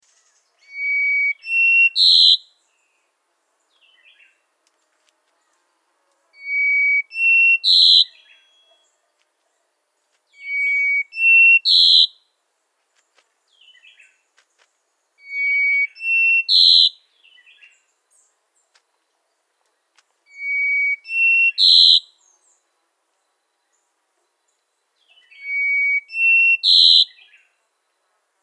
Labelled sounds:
Chestnut-breasted Wren (Cyphorhinus thoracicus)
- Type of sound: song
- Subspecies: thoracicus
- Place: Peru Abra Maruncunca, Puno, Peru
- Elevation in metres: 2050
- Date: 2009-11-08 11:20